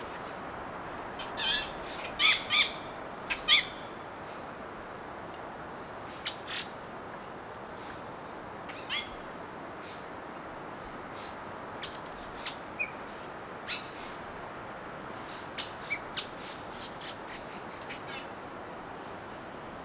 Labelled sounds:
Austral Blackbird (Curaeus curaeus)
- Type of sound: call